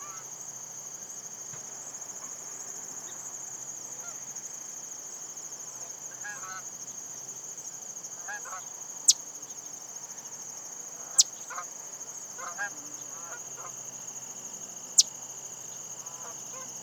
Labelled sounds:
Sedge Wren (Cistothorus stellaris)
- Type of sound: call